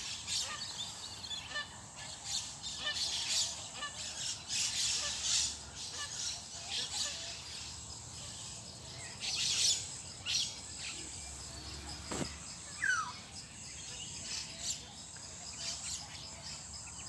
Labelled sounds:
Varied Lorikeet (Psitteuteles versicolor)
- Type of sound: call